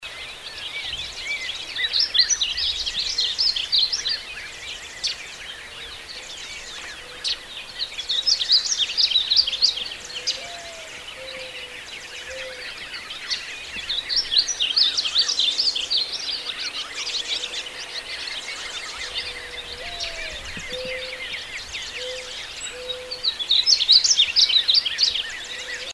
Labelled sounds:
Painted Bunting (Passerina ciris)
- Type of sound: song
- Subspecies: pallidior
- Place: Kerr Wildlife Management Area, Kerr County, Texas, United States
- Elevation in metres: 650
- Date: 2013-06-27 13:30